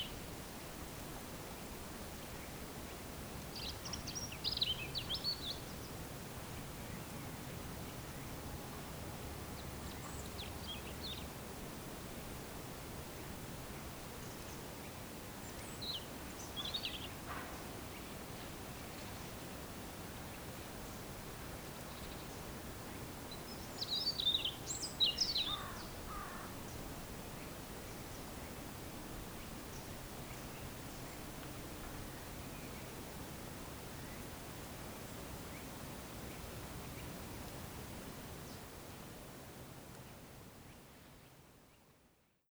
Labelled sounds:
European Robin (Erithacus rubecula)
- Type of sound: song